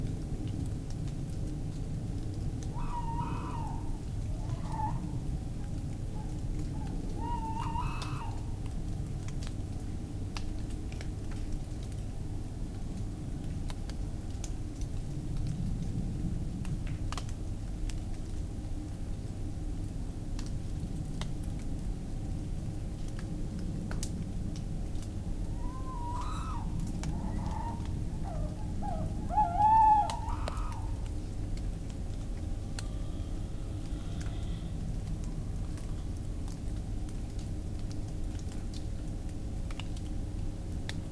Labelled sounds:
Tawny Owl (Strix aluco)
- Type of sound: call
- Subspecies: aluco
- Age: adult
- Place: Ryedale District, (near Helperthorpe), North Yorkshire, England, United Kingdom
- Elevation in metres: 90
- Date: 2020-11-29 06:33
- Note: Tawny owl call ... dpa 4060s clipped to bag to Zoom F6 ... in crook of tree ... taken from extended recording .. . background noise from active farm ... active central heating ... rain ... moisture dripping from trees